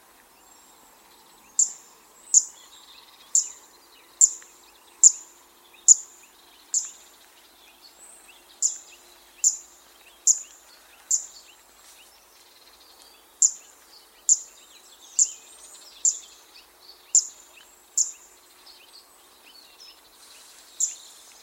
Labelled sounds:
Zitting Cisticola (Cisticola juncidis)
- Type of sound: song